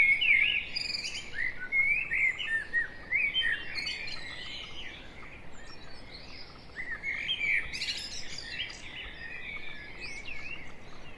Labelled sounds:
Common Blackbird (Turdus merula)
- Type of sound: song